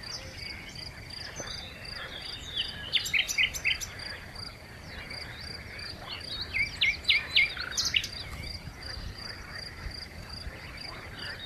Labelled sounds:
Common Nightingale (Luscinia megarhynchos)
- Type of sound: song